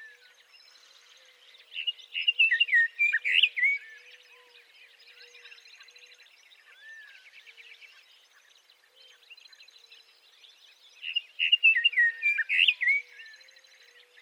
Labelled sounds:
Scott's Oriole (Icterus parisorum)
- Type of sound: dawn song